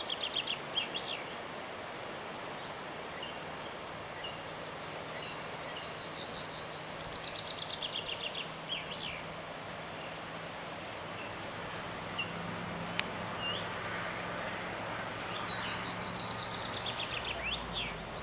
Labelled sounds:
Yellowhammer (Emberiza citrinella)
- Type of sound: song